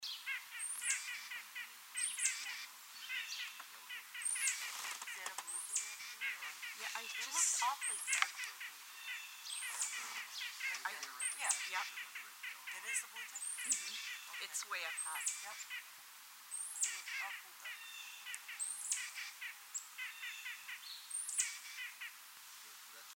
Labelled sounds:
Tufted Titmouse (Baeolophus bicolor)
- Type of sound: call
- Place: Hawk Woods Nature Center, Oakland County, Michigan, United States
- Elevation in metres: 280
- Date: 2016-02-13 08:30